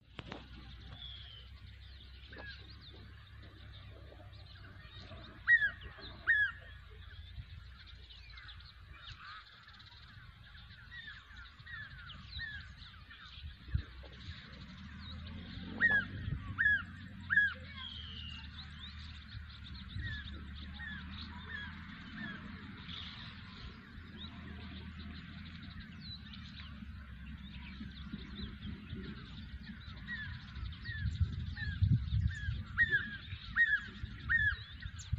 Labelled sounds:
Abyssinian Scimitarbill (Rhinopomastus minor)
- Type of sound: song
- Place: Oldonyosambu, Arusha, Tanzania
- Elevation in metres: 1800
- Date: 2020-12-17 9:22